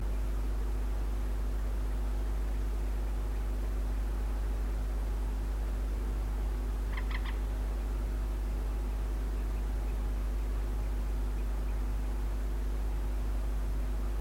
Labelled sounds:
Common Moorhen (Gallinula chloropus)
- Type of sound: flight call
- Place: Driel, Overbetuwe, Gelderland, Netherlands
- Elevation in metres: 10
- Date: 2016-07-27 01:45
- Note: automatically recorded at night